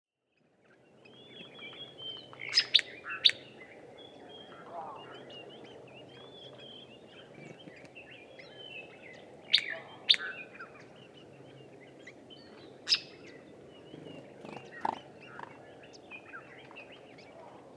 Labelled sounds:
Black-backed Puffback (Dryoscopus cubla)
- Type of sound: call
- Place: Mogalakwena (near Melk River), Waterberg District Municipality, Limpopo, South Africa
- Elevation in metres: 1200
- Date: 2023-09-12 07:00